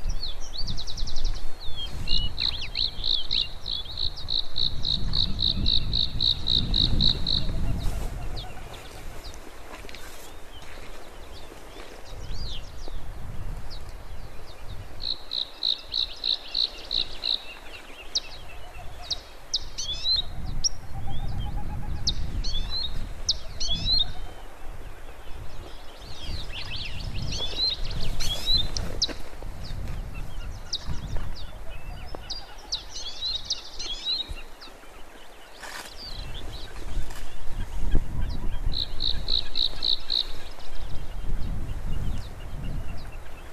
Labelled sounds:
Bluethroat (Luscinia svecica)
- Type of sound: song